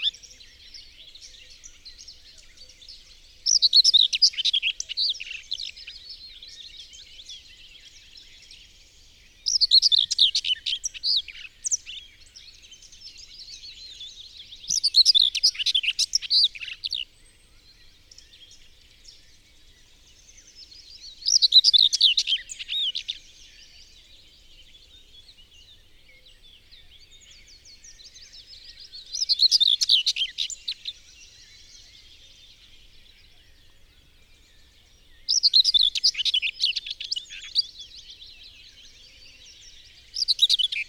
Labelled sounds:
Common Whitethroat (Curruca communis)
- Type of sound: song